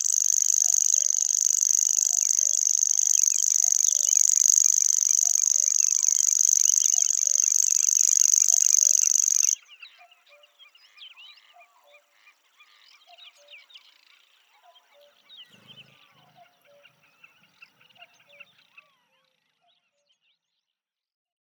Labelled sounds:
Common Grasshopper Warbler (Locustella naevia)
- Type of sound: song